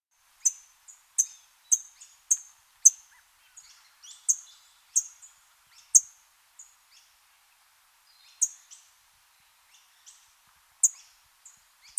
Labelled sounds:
White-headed Brushfinch (Atlapetes albiceps)
- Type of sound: call
- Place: El Limon, Lambayeque, Peru
- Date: 2007-12-25 06:20
- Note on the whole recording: ID certainty 100%. (Archiv. tape 521 side A track 89 seq. A)